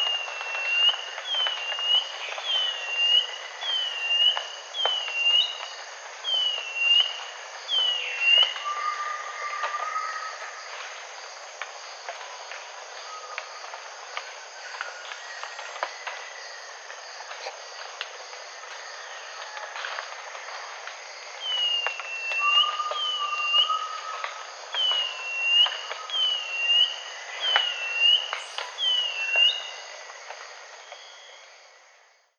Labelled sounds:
Cinereous Mourner (Laniocera hypopyrra)
- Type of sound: song